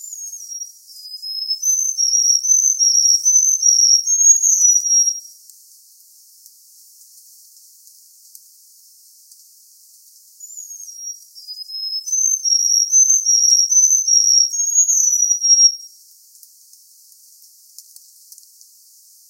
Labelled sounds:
Rufous-browed Flycatcher (Anthipes solitaris)
- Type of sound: song